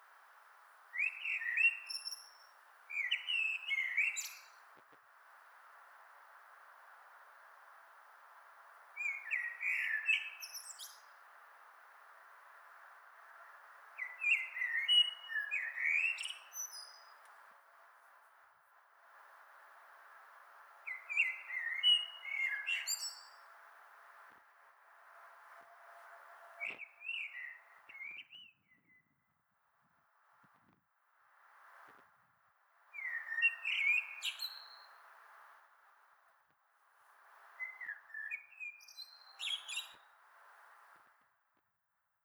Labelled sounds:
Common Blackbird (Turdus merula)
- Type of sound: song